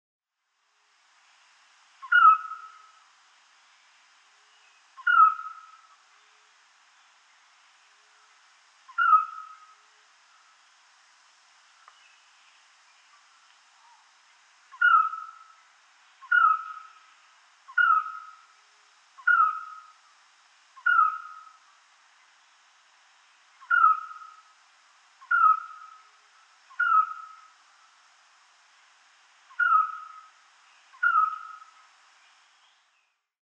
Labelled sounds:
Yellow-fronted Barbet (Psilopogon flavifrons)